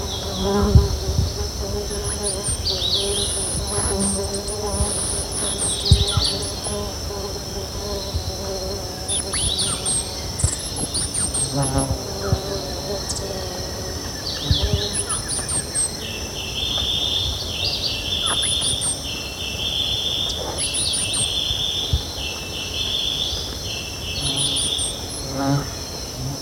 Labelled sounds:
Ecuadorian Piedtail (Phlogophilus hemileucurus)
- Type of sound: call